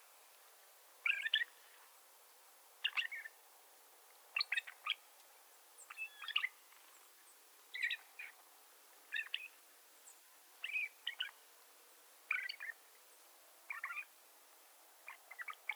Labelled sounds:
Loggerhead Shrike (Lanius ludovicianus)
- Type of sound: song